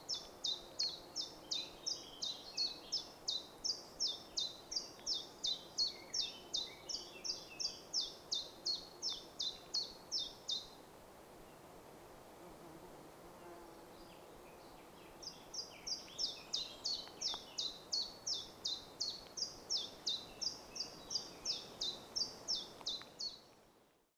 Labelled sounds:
Common Chiffchaff (Phylloscopus collybita)
- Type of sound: song